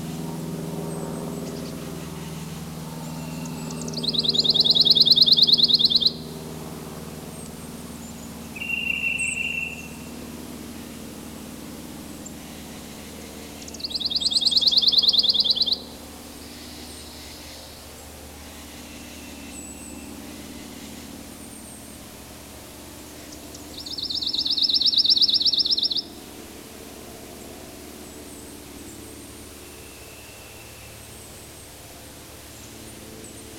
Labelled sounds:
Pine Warbler (Setophaga pinus)
- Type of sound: song